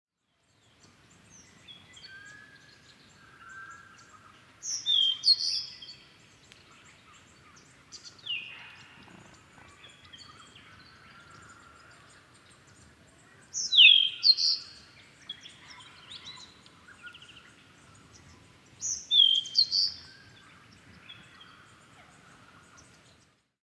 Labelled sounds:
Inland Thornbill (Acanthiza apicalis)
- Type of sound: song
- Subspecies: albiventris
- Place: The Pilliga, New South Wales, Australia
- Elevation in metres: 320
- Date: 2020-06-27 09:00